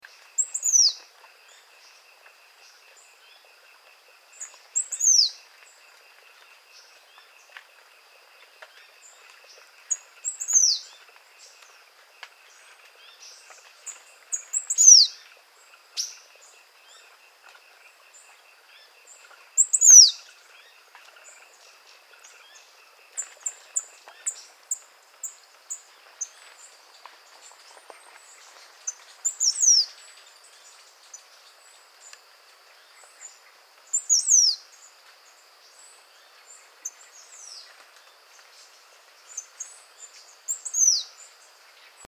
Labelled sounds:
Yellow-throated Tanager (Iridosornis analis)
- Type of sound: song
- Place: La Cumbre, Villa Rica, Pasco, Peru
- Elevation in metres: 2200
- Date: 2009-10-22 09:40
- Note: some rain noise on the parabola